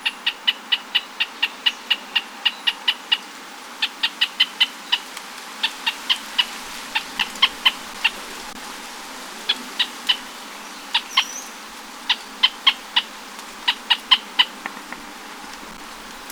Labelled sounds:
Pinto's Spinetail (Synallaxis infuscata)
- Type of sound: alarme